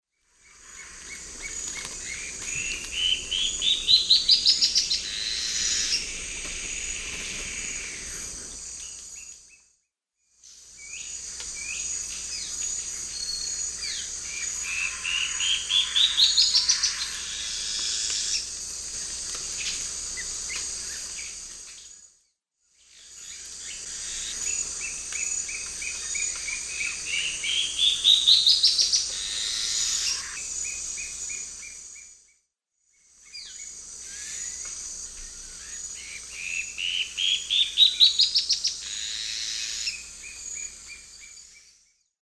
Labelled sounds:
Dusky-throated Antshrike (Thamnomanes ardesiacus)
- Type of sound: song
- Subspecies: ardesiacus
- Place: Orellana: 'Yuturi Lodge', s-bank Río Napo, Ecuador
- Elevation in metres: 220